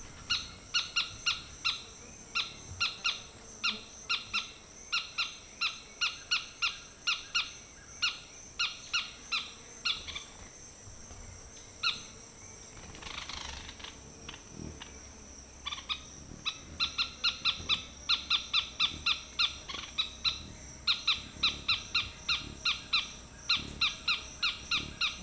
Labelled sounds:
Saffron-crested Tyrant-Manakin (Neopelma chrysocephalum)